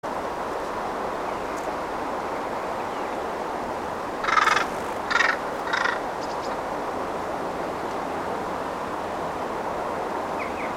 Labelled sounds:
Hooded Crow (Corvus cornix)
- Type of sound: flight call
- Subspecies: cornix
- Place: Cheboksary, gorod Cheboksary, Республика Чувашская - Чувашия, Russian Federation
- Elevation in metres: 190
- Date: 2015-01-04 12:00